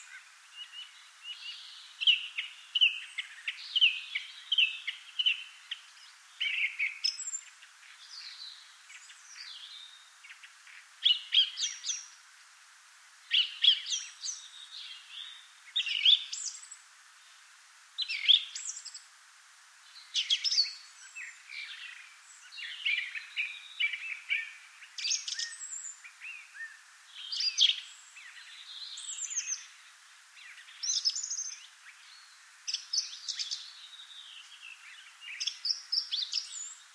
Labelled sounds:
Song Thrush (Turdus philomelos)
- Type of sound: song